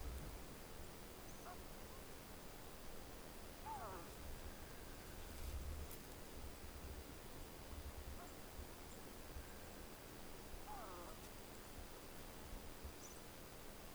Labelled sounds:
Montezuma Quail (Cyrtonyx montezumae)